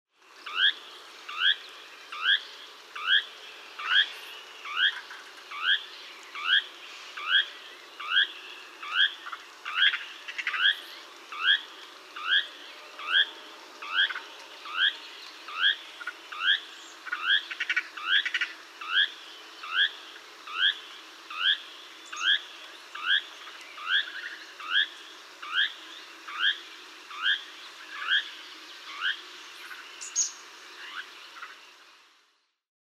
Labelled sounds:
Dusky Tapaculo (Scytalopus fuscus)
- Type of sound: song
- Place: Laguna de Santa Elena, Quillón, Chile
- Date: 2018-12-06 07:30